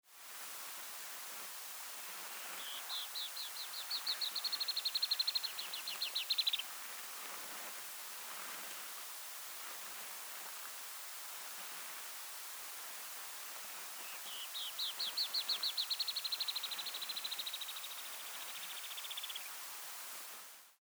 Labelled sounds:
Many-striped Canastero (Asthenes flammulata)
- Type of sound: song
- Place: Parque Natural Los Nevados, Colombia
- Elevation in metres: 4200
- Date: 2017-02-09 07:12